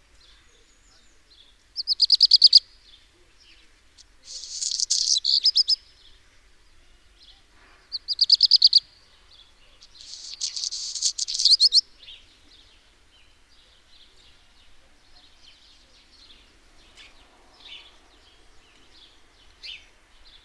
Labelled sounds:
Black Redstart (Phoenicurus ochruros)